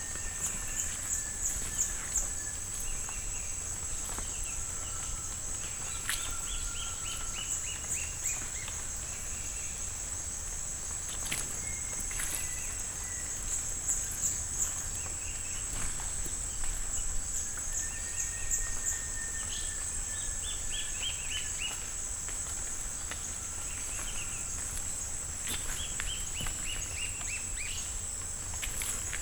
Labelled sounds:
White-flanked Antwren (Myrmotherula axillaris)
- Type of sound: song